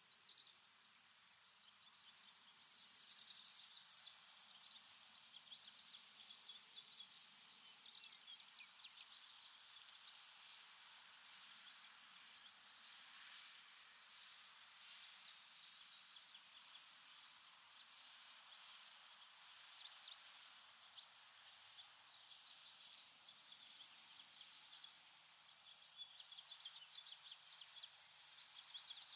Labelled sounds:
Grasshopper Sparrow (Ammodramus savannarum)
- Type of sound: song